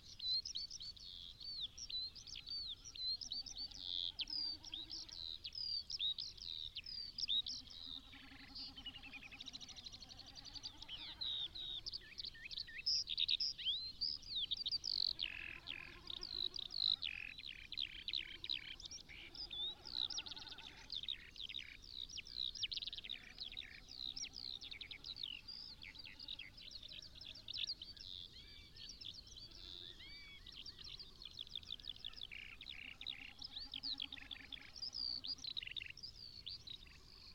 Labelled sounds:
Common Snipe (Gallinago gallinago)